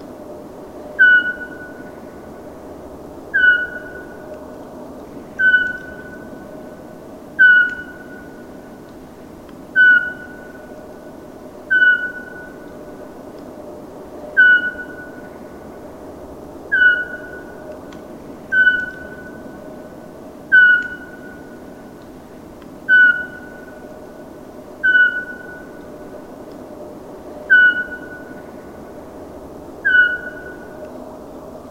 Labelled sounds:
Eurasian Pygmy Owl (Glaucidium passerinum)
- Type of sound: song